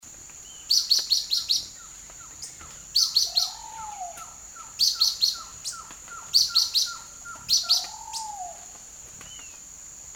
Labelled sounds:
Spot-backed Antbird (Hylophylax naevius)
- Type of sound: call
- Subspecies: naevius
- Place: Finca Las Delicias - Valparaíso, Caquetá, Colombia
- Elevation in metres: 240
- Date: 2021-04-02 07:00
- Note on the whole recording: En vegetación aledaña a caño selvático